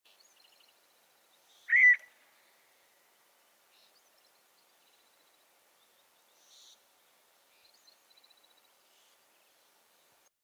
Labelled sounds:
Scaled Quail (Callipepla squamata)
- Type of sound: call
- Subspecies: pallida
- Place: East Turkey Creek outflow, Chiricahua Mountains, Cochise County, Arizona, United States
- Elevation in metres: 1300
- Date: 2010-08-02 07:02